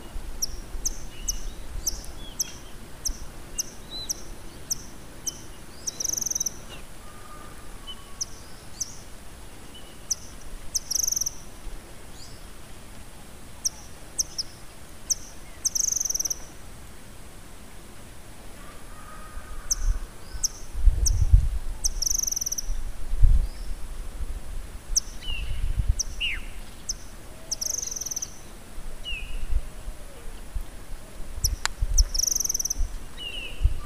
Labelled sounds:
White-throated Kingbird (Tyrannus albogularis)
- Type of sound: call, song
- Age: adult
- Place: Fazenda São Miguel, Itajá, Goiás, Brazil
- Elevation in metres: 550
- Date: 2024-01-20 15:30
- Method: in the hand